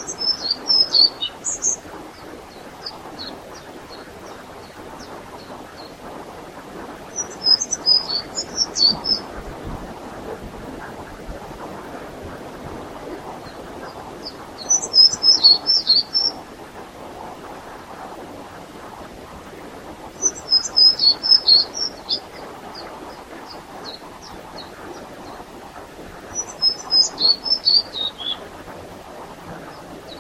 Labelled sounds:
Semicollared Flycatcher (Ficedula semitorquata)
- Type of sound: song